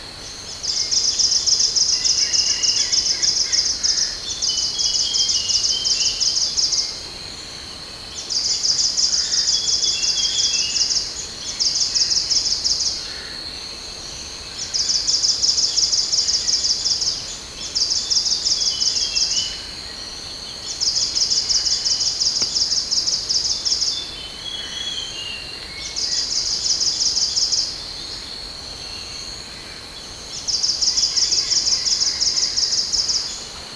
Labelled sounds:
Chapin's Apalis (Apalis chapini)
- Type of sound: song
- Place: Nyumbanitu, Udzungwa Mts, Iringa Region, Tanzania
- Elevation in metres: 1720
- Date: 1992-03-23 06:37
- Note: Duet - suggesting a pair